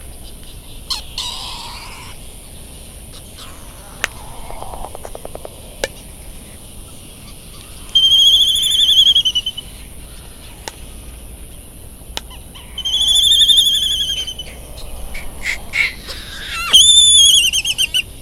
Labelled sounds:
Bonin Petrel (Pterodroma hypoleuca)